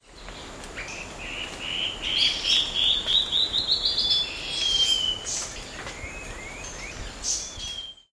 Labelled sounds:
Dusky-throated Antshrike (Thamnomanes ardesiacus)
- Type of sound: call, song
- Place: Rio Grande forest reserve, Bolívar, Venezuela
- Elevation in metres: 160
- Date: 2015-02-09 00:00